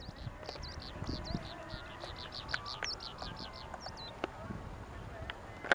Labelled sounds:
Oriental Skylark (Alauda gulgula)
- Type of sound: call
- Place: Pardaha, Durgapur, Bardhaman, West Bengal, India
- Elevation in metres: 80
- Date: 2015-01-26 08:30